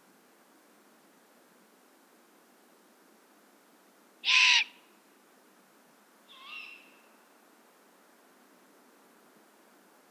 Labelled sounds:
Great Horned Owl (Bubo virginianus)